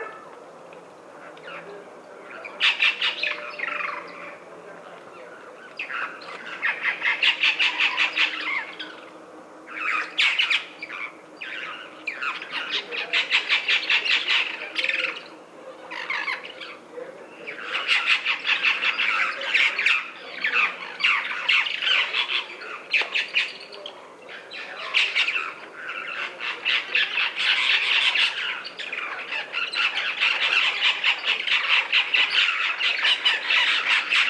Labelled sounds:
White-fronted Amazon (Amazona albifrons)